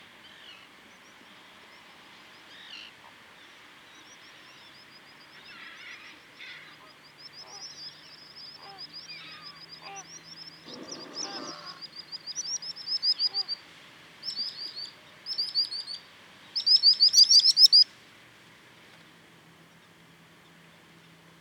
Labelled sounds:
Common Sandpiper (Actitis hypoleucos)
- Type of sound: flight call
- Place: Hyères, Var, Provence-Alpes-Côte d'Azur, France
- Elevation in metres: 0
- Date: 2017-09-10 07:30